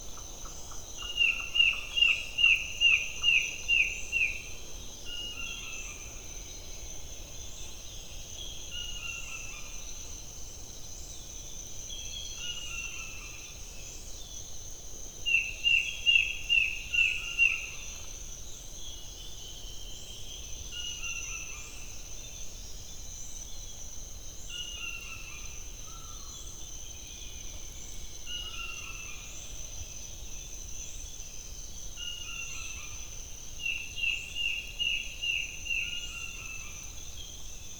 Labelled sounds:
Black-headed Antbird (Percnostola rufifrons)
- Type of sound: song
- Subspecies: rufifrons
- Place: Iracema falls, Presidente Figueiredo, Amazonas, Brazil
- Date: 2006-07-17 06:00
- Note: ID certainty 100%. (Archiv. tape 391 side A track 8 seq. A)